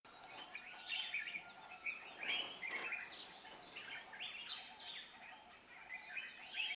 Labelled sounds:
African Blue Flycatcher (Elminia longicauda)
- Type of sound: song
- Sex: male
- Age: adult
- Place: Mbam et Djerem National Park, WCS headquarters, Cameroon
- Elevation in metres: 850
- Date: 2019-03-13 06:00
- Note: I observed and heard a male on woodland savanna near the ground